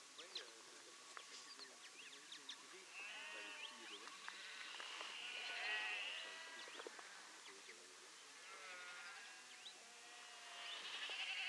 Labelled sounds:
Twite (Linaria flavirostris)
- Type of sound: flight call
- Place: Chandmani, Khovd, Mongolia
- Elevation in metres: 3400
- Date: 2022-08-28 10:00